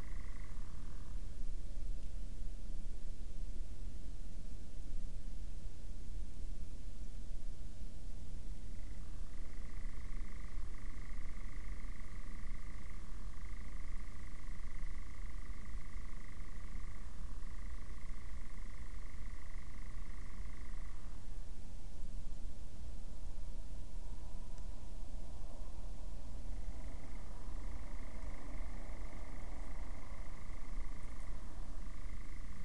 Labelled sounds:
European Nightjar (Caprimulgus europaeus)
- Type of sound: song